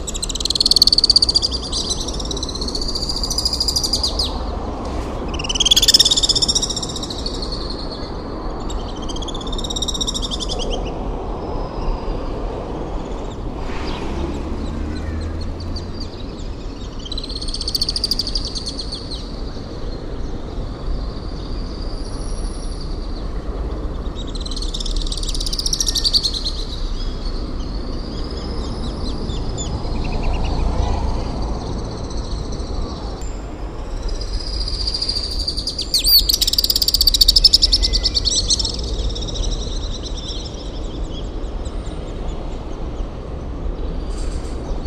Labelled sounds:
Alpine Swift (Tachymarptis melba)
- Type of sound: flight call